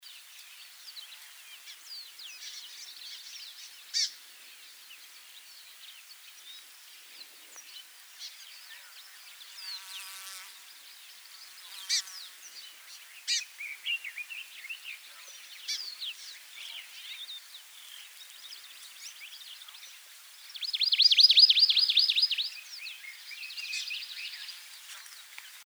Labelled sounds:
Hawaii Amakihi (Chlorodrepanis virens)
- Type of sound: call, song
- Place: Palila mangagement area, W slope Mauna Kea, Hawai'i (Big Island), Haw, United States
- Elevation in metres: 2000
- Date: 2014-04-11 13:30